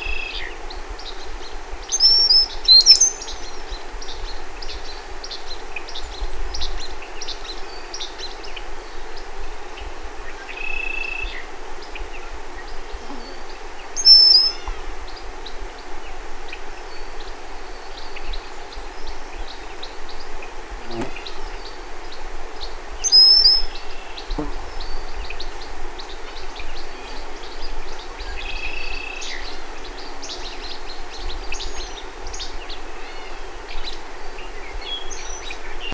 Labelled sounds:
Least Flycatcher (Empidonax minimus)